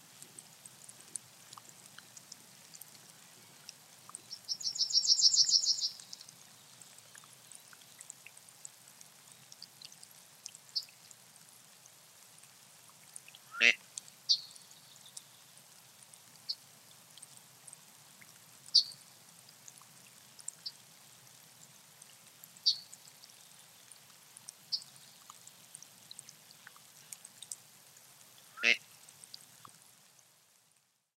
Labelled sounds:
Gadwall (Mareca strepera)
- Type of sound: call